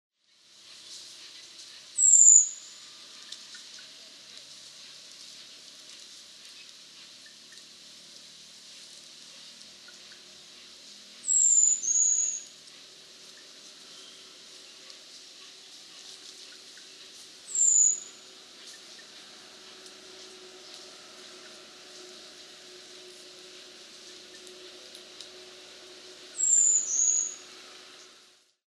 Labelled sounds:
Sri Lanka Whistling Thrush (Myophonus blighi)
- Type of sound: call
- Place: Nuwara Eliya area, Sri Lanka
- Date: 2016-03-23 17:30